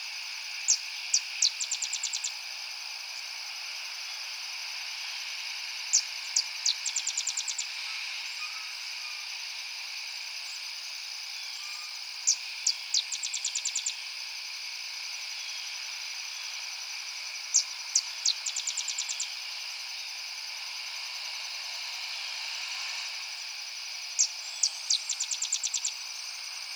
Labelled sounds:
Sedge Wren (Cistothorus stellaris)
- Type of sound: song